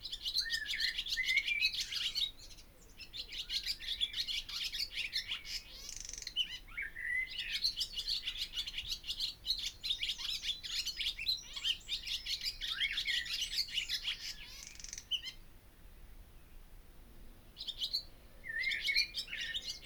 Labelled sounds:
Barn Swallow (Hirundo rustica)
- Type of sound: song